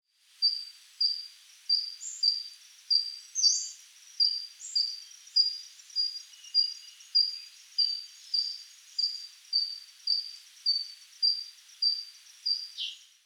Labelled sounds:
Sakhalin Leaf Warbler (Phylloscopus borealoides)
- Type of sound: call
- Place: Phou Phanang (SW slope), Vientiane Prefecture, Laos
- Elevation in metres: 300
- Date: 2022-11-06 08:00